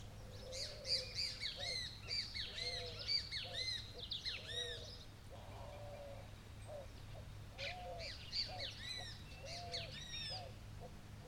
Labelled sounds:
Great Kiskadee (Pitangus sulphuratus)
- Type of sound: song
- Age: adult
- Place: Ubajay, Departamento Colón, Entre Ríos, Argentina
- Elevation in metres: 30
- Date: 2021-11-08 07:00